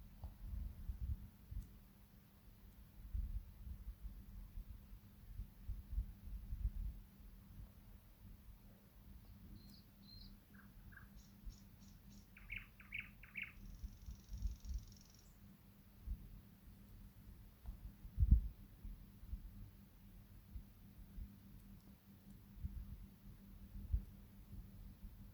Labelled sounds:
Thrush Nightingale (Luscinia luscinia)
- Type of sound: song